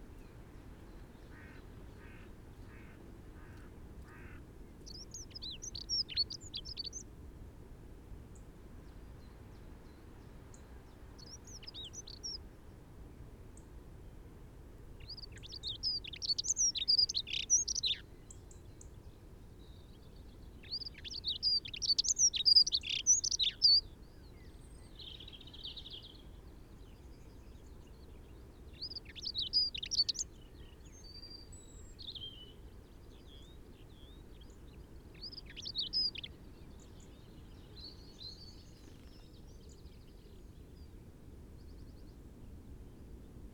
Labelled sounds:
Dunnock (Prunella modularis)
- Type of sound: song